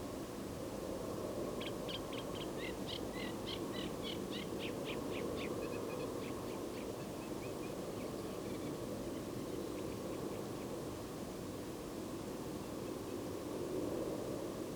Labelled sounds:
Eurasian Reed Warbler (Acrocephalus scirpaceus)
- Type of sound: call, flight call, nocturnal flight call
- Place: Great Britain (near Scopwick), Lincolnshire, England, United Kingdom
- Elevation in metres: 20
- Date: 2021-06-02 02:46
- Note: Recorder runs all night in garden in rural Lincolnshire. A bird apparently flying over in song